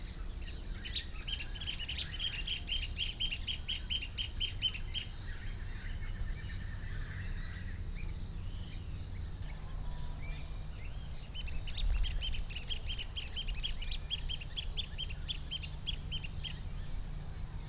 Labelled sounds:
Yellow Tyrannulet (Capsiempis flaveola)
- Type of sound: song
- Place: Las Lajas, Chiriqui, Panama
- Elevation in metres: 20
- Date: 2017-05-02 06:57
- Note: I deleted about 2 minutes of no singing between these two songs